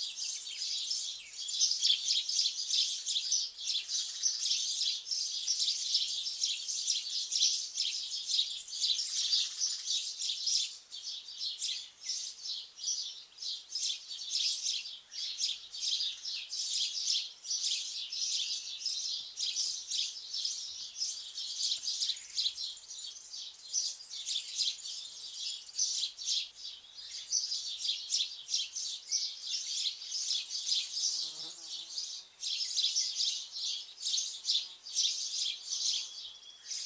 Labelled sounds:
House Sparrow (Passer domesticus)